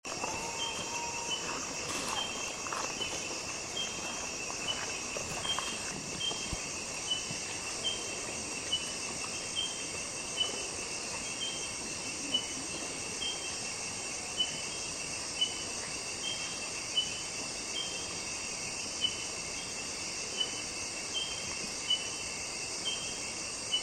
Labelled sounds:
Olive Sunbird (Cyanomitra olivacea)
- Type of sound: call
- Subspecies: cephaelis
- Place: Ankasa NP Ghana, Ghana
- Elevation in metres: 40
- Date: 2015-03-31 07:30
- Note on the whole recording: A vocal species, this call is remarkably reminiscent of the quiet call of Grey Whistler!